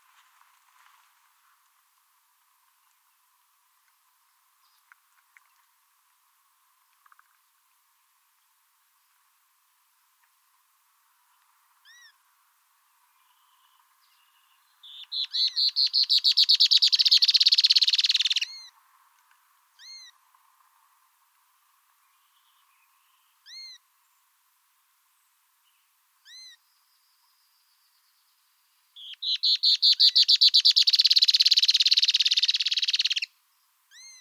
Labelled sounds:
Many-striped Canastero (Asthenes flammulata)
- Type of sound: song